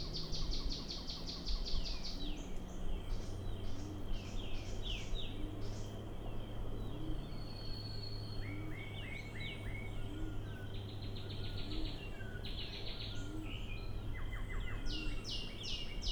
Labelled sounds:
Sepia-brown Wren (Cinnycerthia olivascens)